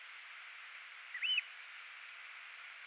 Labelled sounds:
Eurasian Oystercatcher (Haematopus ostralegus)
- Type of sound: nocturnal flight call
- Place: Augan, Morbihan, Bretagne, France
- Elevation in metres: 90
- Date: 2020-04-24 00:30